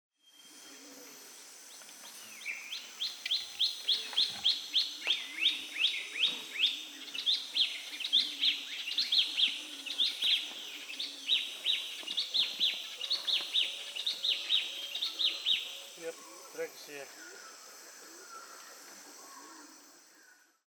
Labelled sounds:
Black-browed Triller (Lalage atrovirens)
- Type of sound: song
- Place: Frieda River Plains, East Sepik Province, Papua New Guinea
- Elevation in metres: 50
- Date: 2009-10-18 07:45
- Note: Swamp forest